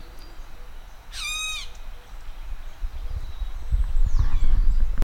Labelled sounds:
Golden-tailed Woodpecker (Campethera abingoni)
- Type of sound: call
- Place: College of African Wildlife Management, Tanzania
- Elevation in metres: 1400
- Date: 2014-09-07 07:00